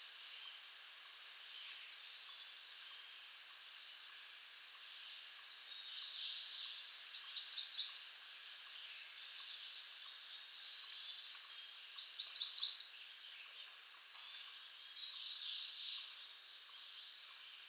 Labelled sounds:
American Redstart (Setophaga ruticilla)
- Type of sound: song